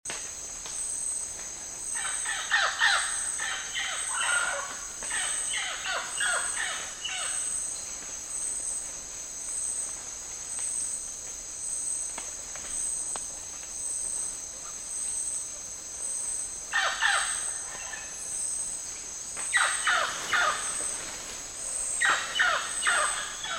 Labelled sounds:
Southern Mealy Amazon (Amazona farinosa)
- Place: PNN Chiribiquete, cunaré- Amú, Colombia
- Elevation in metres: 350
- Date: 2001-01-02